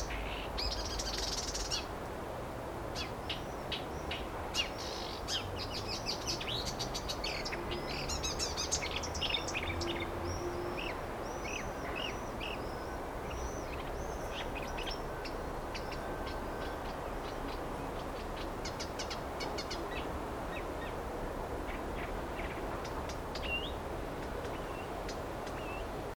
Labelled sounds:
Marsh Warbler (Acrocephalus palustris)
- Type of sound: song